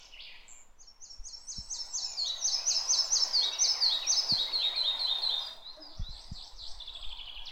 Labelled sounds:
Red-breasted Flycatcher (Ficedula parva)
- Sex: male
- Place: Ekolsunds slott, Sweden
- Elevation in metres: 10
- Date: 2021-05-30 11:51